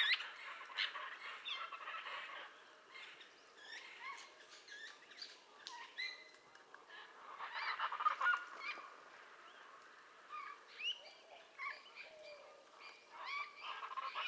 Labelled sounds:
Rufous-bellied Chachalaca (Ortalis wagleri)
- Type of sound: song